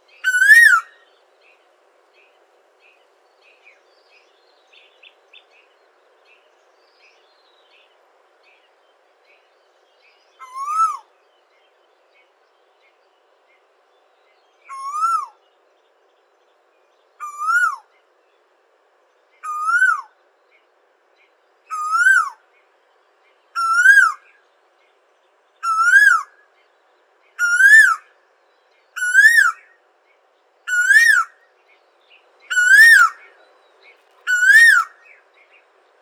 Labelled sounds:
Asian Koel (Eudynamys scolopaceus)
- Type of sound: song